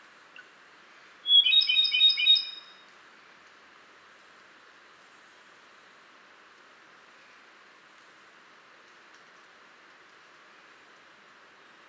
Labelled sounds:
Ryukyu Robin (Larvivora komadori)
- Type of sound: song